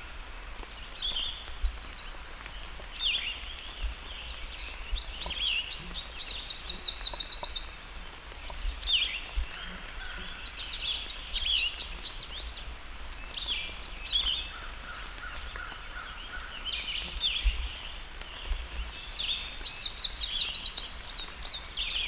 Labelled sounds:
Cerulean Warbler (Setophaga cerulea)
- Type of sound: song